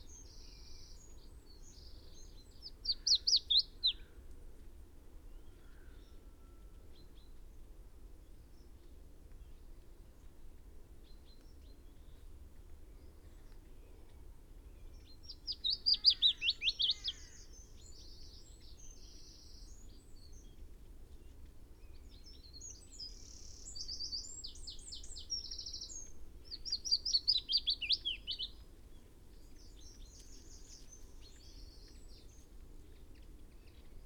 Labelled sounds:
Willow Warbler (Phylloscopus trochilus)
- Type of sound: song
- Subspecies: trochilus
- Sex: male
- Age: adult
- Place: Ryedale District, (near West Lutton), North Yorkshire, England, United Kingdom
- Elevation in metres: 100
- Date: 2019-08-06 08:00